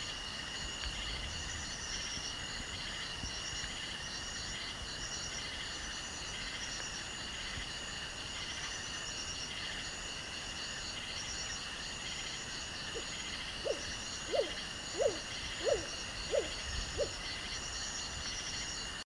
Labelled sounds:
Mottled Owl (Strix virgata)
- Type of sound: song